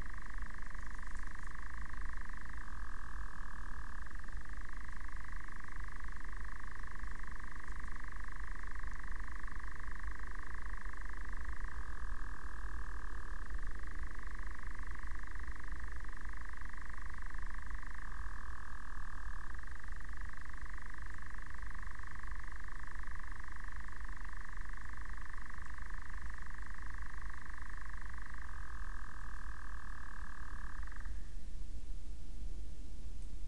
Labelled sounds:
European Nightjar (Caprimulgus europaeus)
- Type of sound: song